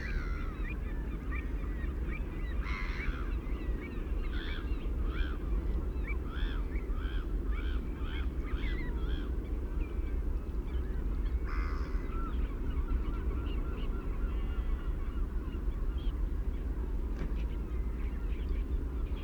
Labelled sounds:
Black-headed Gull (Chroicocephalus ridibundus)